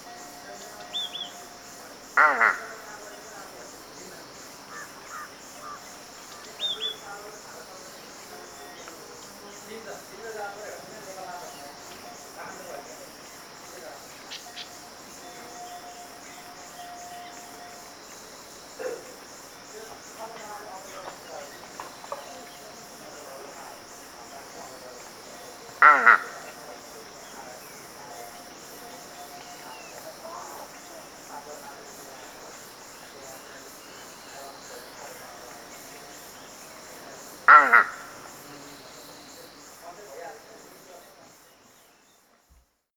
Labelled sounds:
Large-billed Crow (Corvus macrorhynchos)
- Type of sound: call